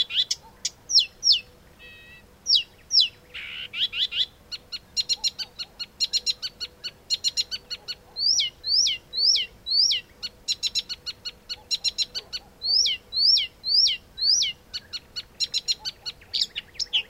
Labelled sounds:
Blyth's Reed Warbler (Acrocephalus dumetorum)
- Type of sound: song